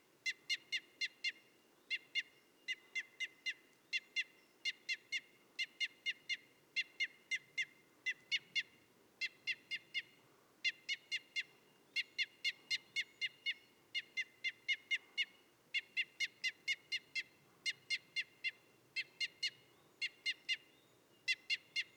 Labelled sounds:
Red Crossbill (Loxia curvirostra)